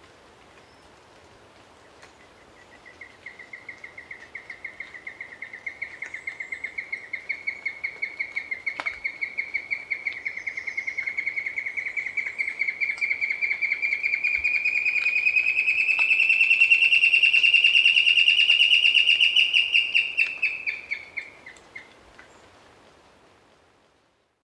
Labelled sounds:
Tyrannine Woodcreeper (Dendrocincla tyrannina)
- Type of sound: song